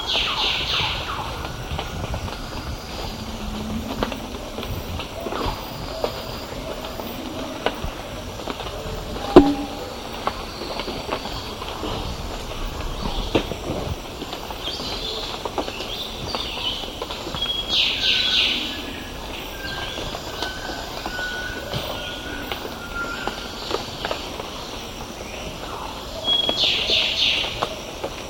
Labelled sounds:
Sooty Thicket Fantail (Rhipidura threnothorax)
- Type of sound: song